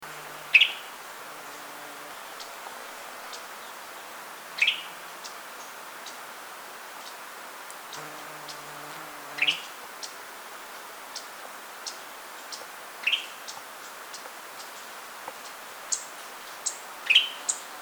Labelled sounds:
Flame-colored Tanager (Piranga bidentata)
- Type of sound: call
- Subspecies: citrea
- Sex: male
- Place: Savegre Mountain Lodge, Savegre Valley, San José, Costa Rica
- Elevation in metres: 2500
- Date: 2016-12-15 10:11